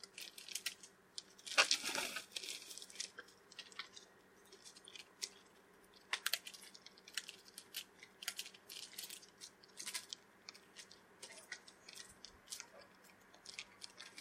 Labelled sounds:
Hooded Crow (Corvus cornix)
- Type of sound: subsong
- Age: juvenile
- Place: Berlin-Kreuzberg, Germany
- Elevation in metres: 40
- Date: 2022-08-01 08:42
- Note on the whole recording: Juvenile Hooded crows (Corvus cornix) grunt while foraging. Urban enviroment with maple, poplar, basswood and plane trees, and also some bushes and lawns. Feeding place covered with gravel. 19°C, light wind, humid, overcast. WS853. Gain: 12.5 dB; NR: -9 dB; LPF: No; HPF: No. Bird ID verified by automatic wildlife camera